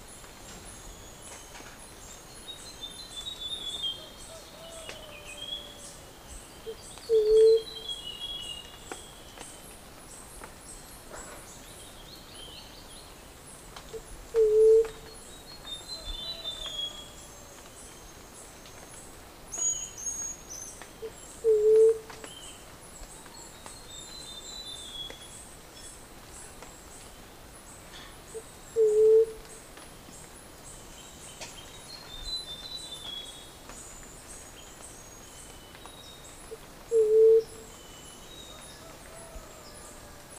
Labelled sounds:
White-tipped Dove (Leptotila verreauxi)
- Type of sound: song